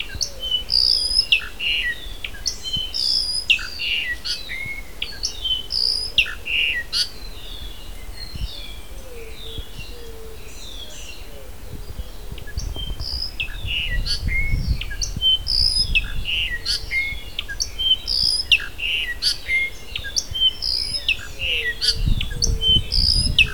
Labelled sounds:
Black Catbird (Melanoptila glabrirostris)
- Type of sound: song